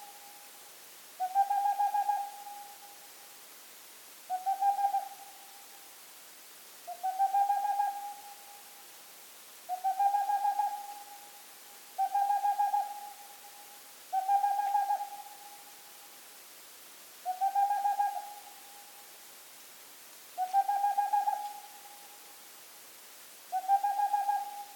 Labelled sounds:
Boreal Owl (Aegolius funereus)
- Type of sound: song